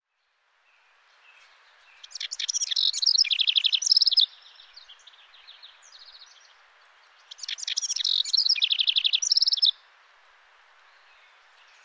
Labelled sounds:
House Wren (Troglodytes aedon)
- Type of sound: song
- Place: Poole Power Plant Road, Tioga Pass, California, United States
- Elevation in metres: 2290
- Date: 2008-07-07 11:12